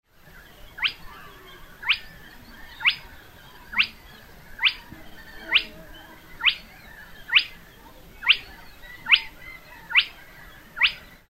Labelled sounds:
Spotted Crake (Porzana porzana)
- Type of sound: song
- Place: Siikalahti, Finland
- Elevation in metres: 71
- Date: 2003-07-02 23:55
- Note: Advertising call (territorial song) of male, repeating whiit note at c70/min